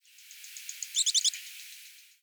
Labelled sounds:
Plain-mantled Tit-Spinetail (Leptasthenura aegithaloides)
- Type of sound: call
- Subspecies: aegithaloides
- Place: Estero San Sebastián, San Antonio, Región de Valparaíso, Chile
- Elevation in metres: 10
- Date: 2017-07-21 17:00
- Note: The bird sang this call meanwhile was forraging inside a bush. Later it jumped off to another bush in the same area and continued singing this call